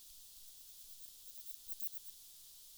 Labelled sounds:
Odontura stenoxypha
- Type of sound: calling song, female song
- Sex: female, male
- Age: adult
- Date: 2010-04-27 23:00
- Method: studio recording
- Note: original filename: ODAR1031.wav, original species name: Odontura arcuata, Weibchen in 10x10x10 Plastikkäfig, Männchen in großem Drosophila-Röhrchen mit UHER-Mikro